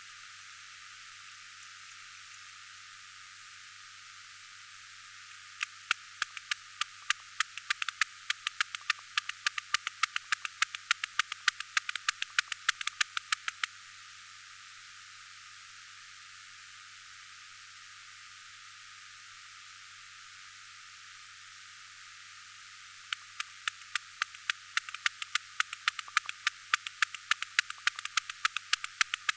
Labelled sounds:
Hvar Saw Bush-cricket (Barbitistes kaltenbachi)
- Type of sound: ? calling song